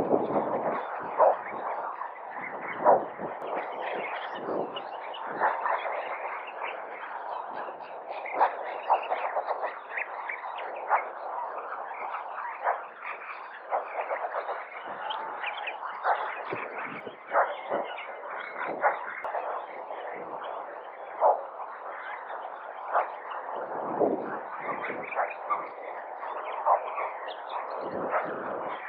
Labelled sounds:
Common Cuckoo (Cuculus canorus)